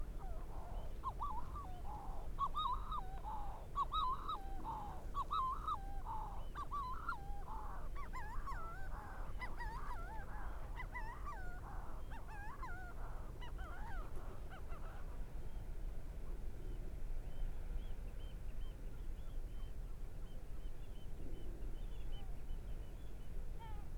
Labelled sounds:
Manx Shearwater (Puffinus puffinus)
- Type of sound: call, song
- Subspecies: puffinus
- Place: Skokholm Island, Pembrokeshire, Wales, United Kingdom
- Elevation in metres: 30
- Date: 2016-05-22 00:06